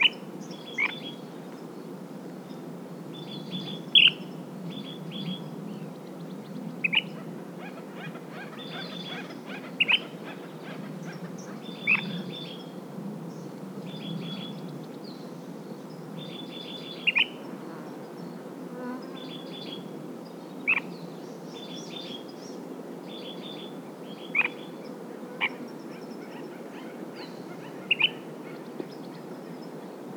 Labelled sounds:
Ash-throated Flycatcher (Myiarchus cinerascens)
- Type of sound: call